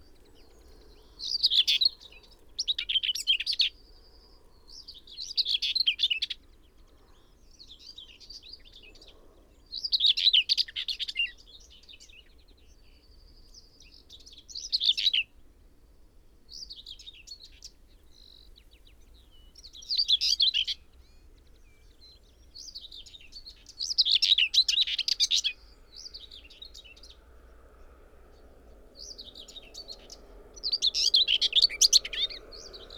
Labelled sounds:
Common Whitethroat (Curruca communis)
- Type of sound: song
- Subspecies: communis
- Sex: male
- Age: adult
- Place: Ryedale District (near Helperthorpe), North Yorkshire, England, United Kingdom
- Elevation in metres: 80
- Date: 2022-05-26 06:20
- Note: Whitethroat song ... not edited ... background noise ... two males at the edge of their territories